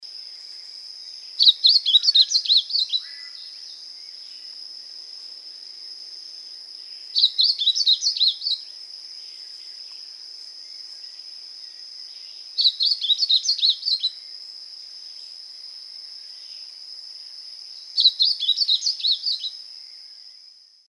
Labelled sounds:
Blackish-blue Seedeater (Amaurospiza moesta)
- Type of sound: song
- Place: PP Urugua-i, Misiones, Argentina
- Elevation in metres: 375
- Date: 2002-11-20 06:19